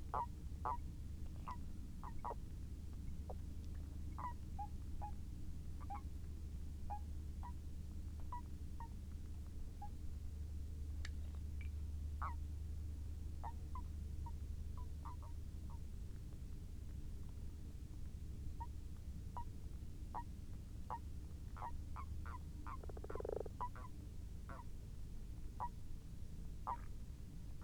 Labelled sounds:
Common Toad (Bufo bufo)
- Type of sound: advertisement call